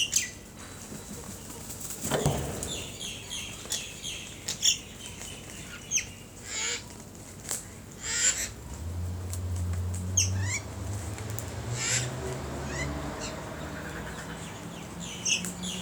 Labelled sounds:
Australian White Ibis (Threskiornis molucca)
- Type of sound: call